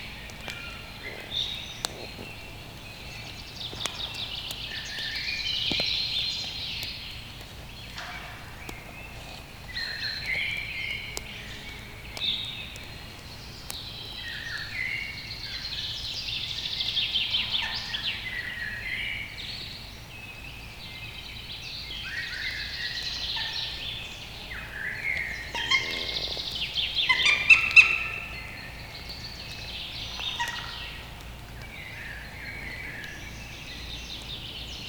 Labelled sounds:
Northern Goshawk (Accipiter gentilis)
- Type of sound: call